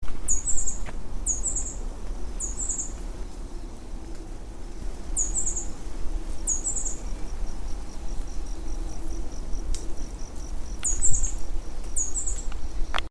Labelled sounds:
White-chinned Sapphire (Chlorestes cyanus)
- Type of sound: song
- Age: adult
- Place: Bertioga, State of São Paulo, Brazil
- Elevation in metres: 10
- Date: 2021-12-27 09:00